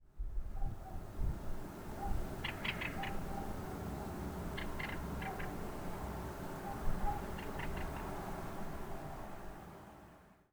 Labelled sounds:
Common Moorhen (Gallinula chloropus)
- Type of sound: nocturnal flight call
- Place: Villa Mattoni, TE, Italy
- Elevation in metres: 260
- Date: 2023-03-16 00:30
- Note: Flying above farmed land